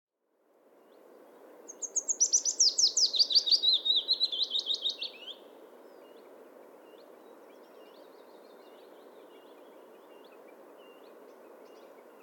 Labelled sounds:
Willow Warbler (Phylloscopus trochilus)
- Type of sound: song
- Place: Älvdalen Municipality, Dalarna County, Sweden
- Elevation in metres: 700
- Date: 2022-05-29 10:00